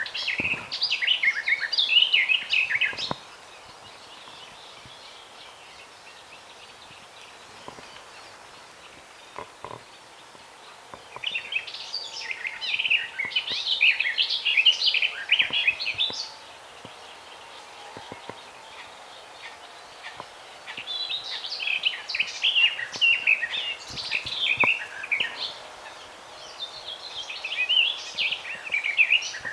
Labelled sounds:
Garden Warbler (Sylvia borin)
- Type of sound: song
- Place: Gedser, Kroghage, Denmark
- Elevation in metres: 5
- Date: 2016-06-05 06:30
- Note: Breeds in area